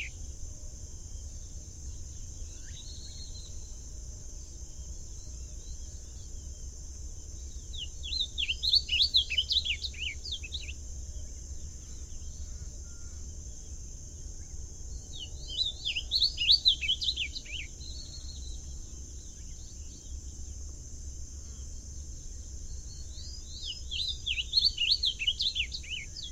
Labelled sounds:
Grey-crowned Yellowthroat (Geothlypis poliocephala)
- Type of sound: song